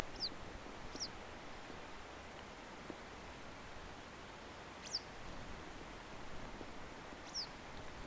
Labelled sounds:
Western Yellow Wagtail (Motacilla flava)
- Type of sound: flight call
- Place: bernissart, Belgium
- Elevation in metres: 20
- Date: 2020-08-22 08:30
- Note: EM172 + Mixpre 3. +3dB, HP Filter 1000Hz, -6dB. Windy, the bird in flight at 5mt from the Mic